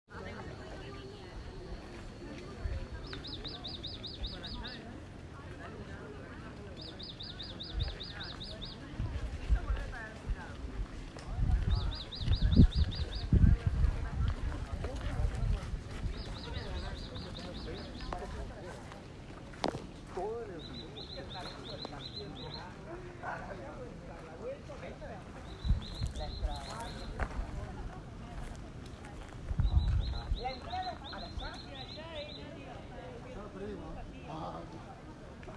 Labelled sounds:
Masked Gnatcatcher (Polioptila dumicola)
- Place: Reserva ecologica costanera Sur, Argentina
- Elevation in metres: 10
- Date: 2023-10-14 16:30